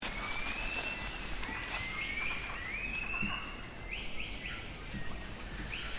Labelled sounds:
Fraser's Rufous Thrush (Stizorhina fraseri)
- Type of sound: song
- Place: Mbam et Djerem National Park, WCS research station for Chimpanzee studies, main camp, Cameroon
- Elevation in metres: 750
- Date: 2019-03-04 17:00
- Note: I heard a male on forest interior, probably from understory. Recording distance was maybe 30 meters